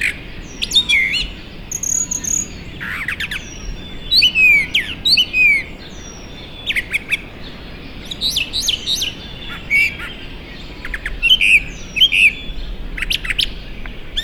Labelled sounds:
Brown Thrasher (Toxostoma rufum)
- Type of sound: song